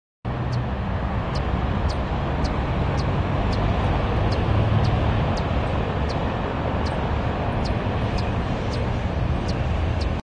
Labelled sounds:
Sparkling Violetear (Colibri coruscans)
- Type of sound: call
- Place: East side, Parque la Carolina, Quito, Pichincha, Ecuador
- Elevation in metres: 2800
- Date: 2014-07-25 09:00
- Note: Audio taken from mov file recorded with a Canon Elph 115 IS camera. Bird was perched. Still photos of bird available. Some traffic noise